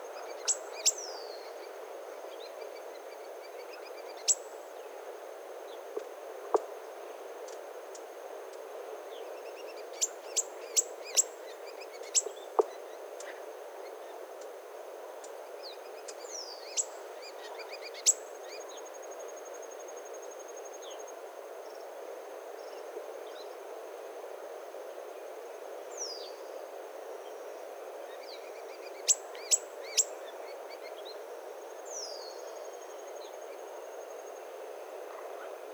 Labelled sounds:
Baird's Flycatcher (Myiodynastes bairdii)
- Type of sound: call